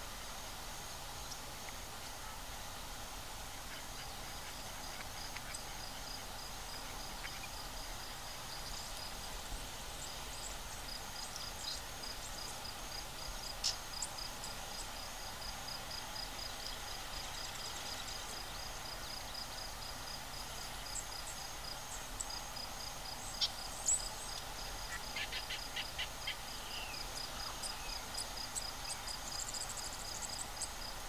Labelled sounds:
Yellow-crowned Bishop (Euplectes afer)